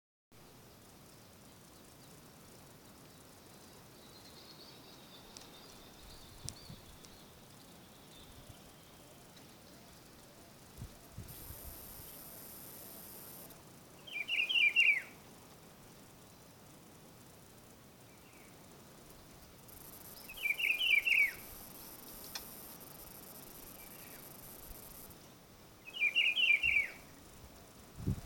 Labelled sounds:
Rufous-browed Peppershrike (Cyclarhis gujanensis)
- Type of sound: song
- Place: Las Varas, San Justo, Córdoba, Argentina
- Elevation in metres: 130
- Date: 2016-09-10 15:00
- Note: Quisiera identificar esta ave. Podria ser Cyclarhris gujanensis lo que se escucha a los 14, 21 y 26 segundos ??